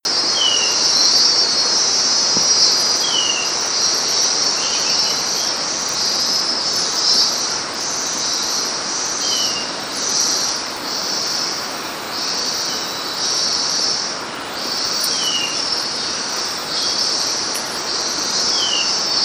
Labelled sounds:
Blue-naped Chlorophonia (Chlorophonia cyanea)
- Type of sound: song
- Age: adult
- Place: Itatiaia National Park, Rio de Janeiro, Brazil
- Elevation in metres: 1700
- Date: 2021-09-25 12:31